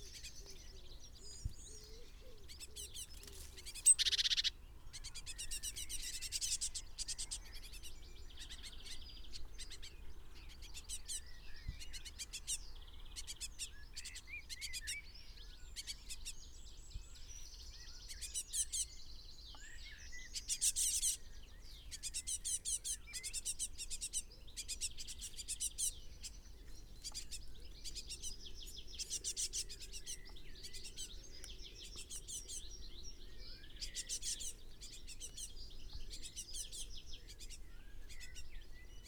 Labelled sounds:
Great Tit (Parus major)